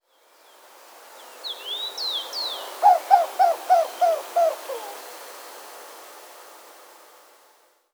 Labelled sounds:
White-throated Tapaculo (Scelorchilus albicollis)
- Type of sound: song
- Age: adult
- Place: Quebrada de Cordova, Chile
- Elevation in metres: 50
- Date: 2023-12-15 18:30
- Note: ZOOM0001_Tr1 - Tapaculo - Canto 2.wav